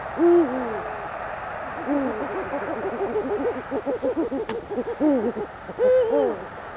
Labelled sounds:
Eurasian Eagle-Owl (Bubo bubo)
- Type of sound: song
- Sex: female, male
- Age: adult
- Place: Besançon, Doubs, Bourgogne-Franche-Comté, France
- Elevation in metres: 300
- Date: 2020-11-24 00:00
- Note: Copulation ?